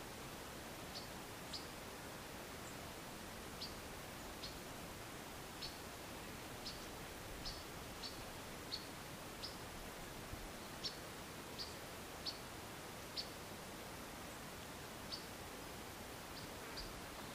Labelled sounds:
European Pied Flycatcher (Ficedula hypoleuca)
- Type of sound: call